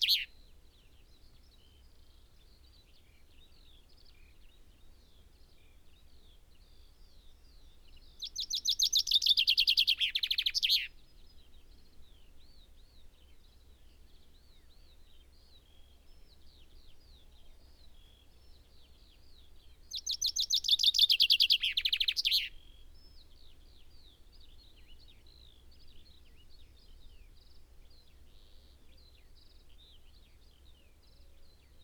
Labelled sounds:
Common Chaffinch (Fringilla coelebs)
- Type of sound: song